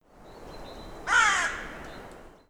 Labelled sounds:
Carrion Crow (Corvus corone)
- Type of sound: call
- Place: Salvezines, Aude, Occitanie, France
- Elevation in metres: 1100
- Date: 2021-02-21 09:55